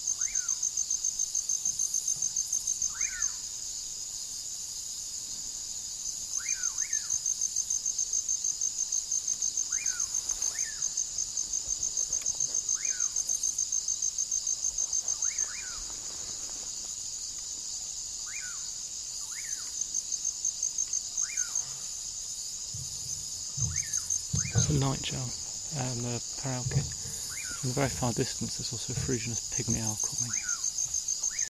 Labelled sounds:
Pauraque (Nyctidromus albicollis)
- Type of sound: Song